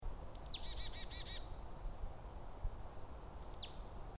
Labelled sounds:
Marsh Tit (Poecile palustris)
- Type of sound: call
- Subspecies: dresseri
- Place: East Northamptonshire (near Laxton), Northamptonshire, England, United Kingdom
- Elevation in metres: 100
- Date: 2022-11-30 09:00
- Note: Calls from bird feeding in undergrowth